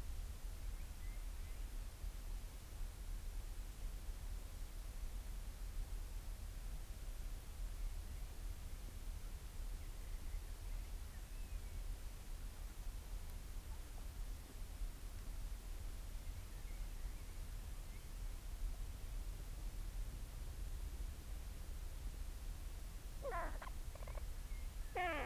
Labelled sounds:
European Storm Petrel (Hydrobates pelagicus)